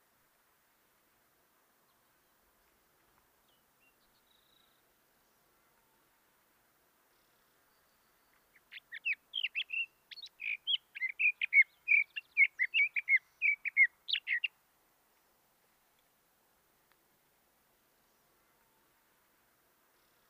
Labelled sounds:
Sage Thrasher (Oreoscoptes montanus)
- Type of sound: song